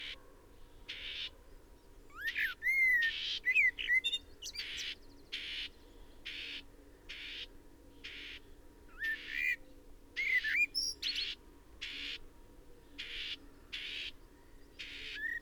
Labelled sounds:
Common Blackbird (Turdus merula)
- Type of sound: call, song
- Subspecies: merula
- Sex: male
- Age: adult
- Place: Ryedale District (near West Lutton), North Yorkshire, England, United Kingdom
- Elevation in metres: 90
- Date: 2021-07-25 06:47